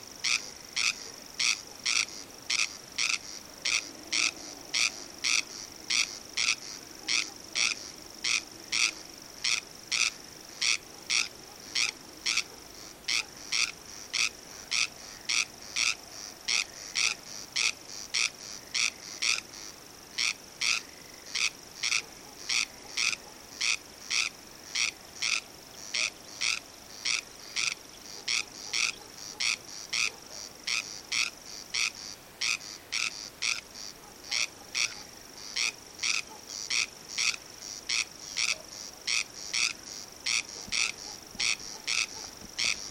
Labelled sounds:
Corn Crake (Crex crex)
- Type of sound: song